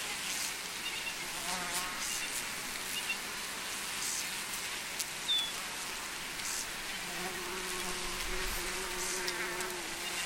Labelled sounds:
Corsican Finch (Carduelis corsicana)
- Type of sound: call